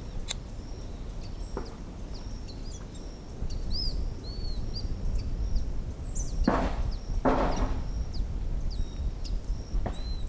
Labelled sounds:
Rufous-thighed Kite (Harpagus diodon)
- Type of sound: song